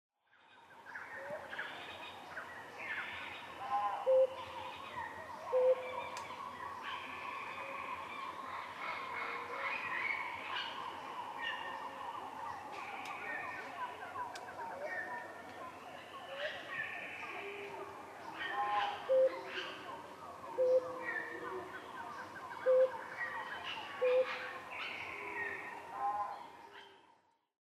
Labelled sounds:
Blue Ground Dove (Claravis pretiosa)
- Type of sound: song
- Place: Sinop, Mato Grosso, Brazil
- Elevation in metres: 360
- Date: 2016-08-01 06:00